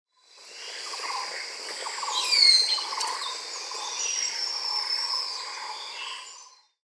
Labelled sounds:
Black-and-crimson Oriole (Oriolus cruentus)
- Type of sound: call
- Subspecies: malayanus
- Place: Fraser's Hill, Pahang, Malaysia
- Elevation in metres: 1200
- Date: 2019-09-12 10:30